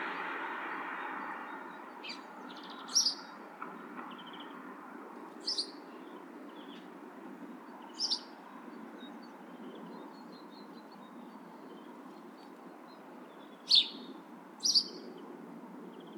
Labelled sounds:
House Sparrow (Passer domesticus)
- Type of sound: call